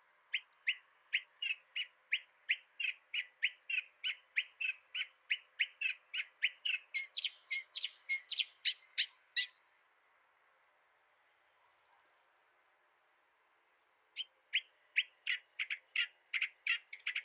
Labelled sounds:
Eurasian Reed Warbler (Acrocephalus scirpaceus)
- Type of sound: song